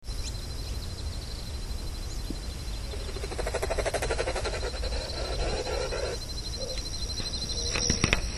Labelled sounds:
South American Snipe (Gallinago paraguaiae)
- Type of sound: zumbido en picada
- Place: Salto . Colonia Rubio, Uruguay
- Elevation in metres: 100
- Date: 2012-09-22 16:00